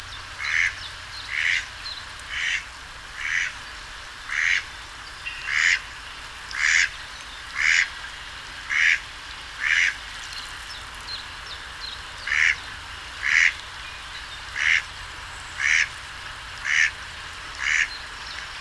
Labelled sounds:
Mallard (Anas platyrhynchos)
- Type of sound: call
- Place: Toulouse, Haute-Garonne, Occitanie, France
- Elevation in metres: 140
- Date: 2018-03-28 10:12